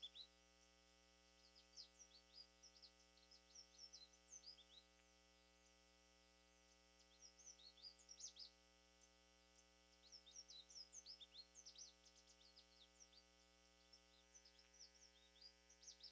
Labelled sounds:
Canada Warbler (Cardellina canadensis)
- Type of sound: song